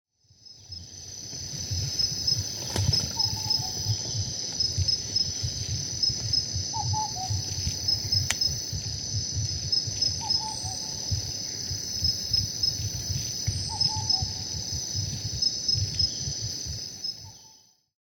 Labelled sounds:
Sulawesi Cuckoo (Cuculus crassirostris)
- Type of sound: song
- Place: Kulisusu Utara, Kabupaten Buton Utara, Sulawesi Tenggara, Indonesia
- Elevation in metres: 400
- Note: Recorded by Timothy Birkle, Operation Wallacea 2016